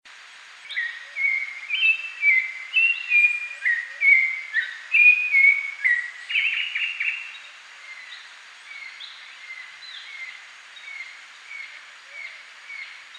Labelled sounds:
Hauxwell's Thrush (Turdus hauxwelli)
- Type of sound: song
- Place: Serra da Providência, Reserva Biológica do Jarú, Ji-Paraná, Rondônia, Brazil
- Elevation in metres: 460
- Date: 2006-09-12 08:00
- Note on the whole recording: DCB 548-9A